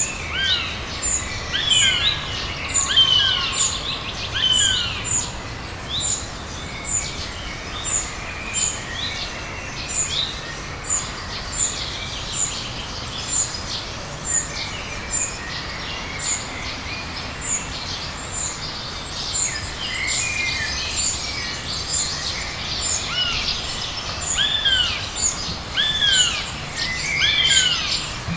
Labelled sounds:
Northern Goshawk (Accipiter gentilis)
- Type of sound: begging call